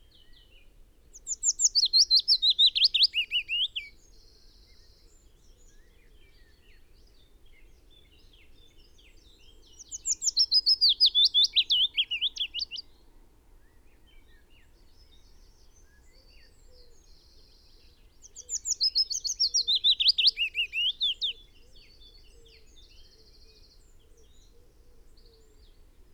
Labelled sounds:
Willow Warbler (Phylloscopus trochilus)
- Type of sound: song